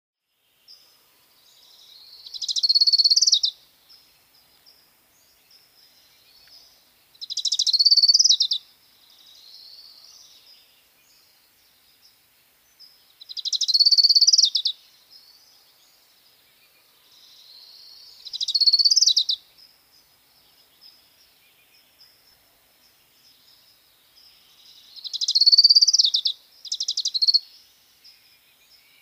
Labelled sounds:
Orange-crowned Warbler (Leiothlypis celata)
- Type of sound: song
- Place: Mission Trails Regional Park (from visitor center to Old Mission Dam area), San Diego, California, United States
- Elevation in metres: 80
- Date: 2019-06-22 05:34